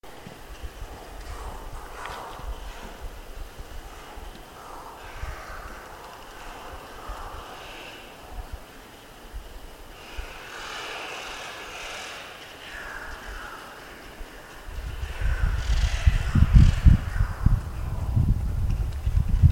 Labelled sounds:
Oilbird (Steatornis caripensis)
- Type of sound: song
- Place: Cerro Roraima, Bolivar, Venezuela
- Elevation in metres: 2300
- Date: 2013-01-06 16:00
- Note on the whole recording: Cueva de los Guácharos